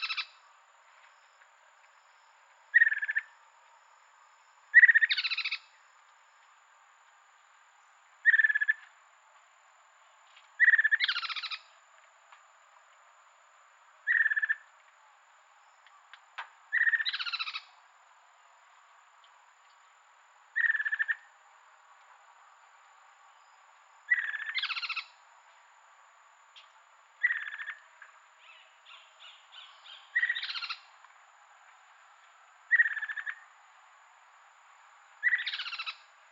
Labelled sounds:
Black-and-white Antbird (Myrmochanes hemileucus)
- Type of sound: call